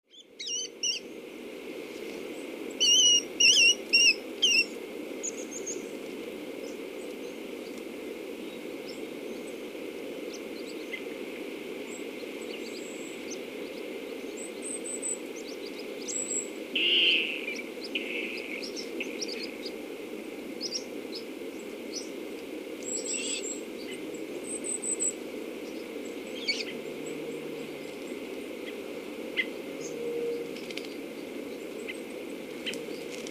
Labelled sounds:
Water Rail (Rallus aquaticus)
- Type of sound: call
- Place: Friedhof der Namenlosen, Duene, Heligoland, Schleswig-Holstein, Germany
- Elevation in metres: 0
- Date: 2012-10-18 08:36